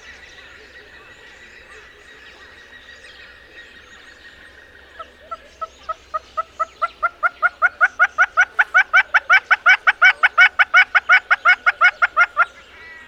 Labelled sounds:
Northern Red-billed Hornbill (Tockus erythrorhynchus)
- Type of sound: song